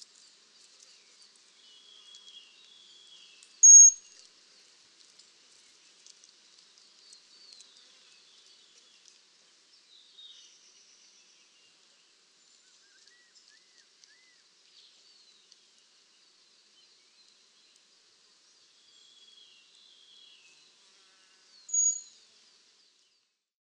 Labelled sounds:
Bar-tailed Treecreeper (Certhia himalayana)
- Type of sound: call